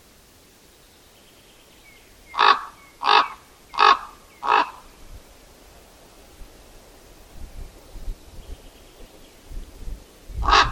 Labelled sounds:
Northern Raven (Corvus corax)
- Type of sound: call